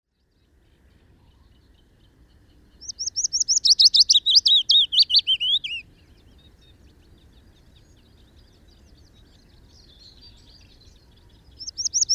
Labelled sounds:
Willow Warbler (Phylloscopus trochilus)
- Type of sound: song
- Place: Han Vejle, Fjerritslev, Jammerbugt Municipality, North Denmark Region, Denmark
- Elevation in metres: 0
- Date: 2016-05-07 06:30
- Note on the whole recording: Arrived these days for the spring, probably still under migration